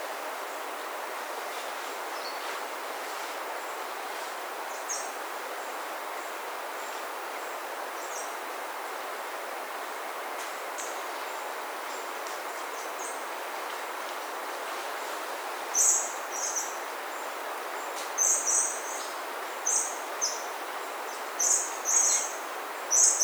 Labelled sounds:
Yellow-billed Lorikeet (Neopsittacus musschenbroekii)
- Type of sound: call